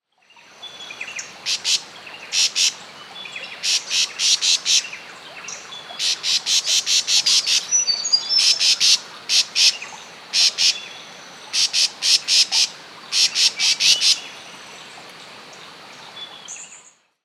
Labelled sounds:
White-browed Scrubwren (Sericornis frontalis)
- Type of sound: call
- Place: Dunn's Swamp, Wollemi National Park, New South Wales, Australia
- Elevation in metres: 650
- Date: 2016-10-24 16:30
- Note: Scolding